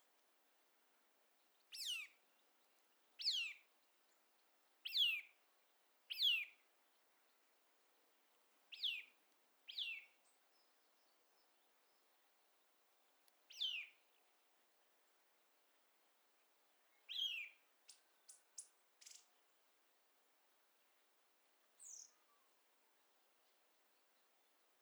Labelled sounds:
Eurasian Nuthatch (Sitta europaea)